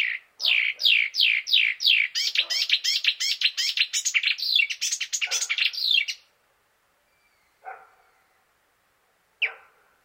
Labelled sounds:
Marsh Warbler (Acrocephalus palustris)
- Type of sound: song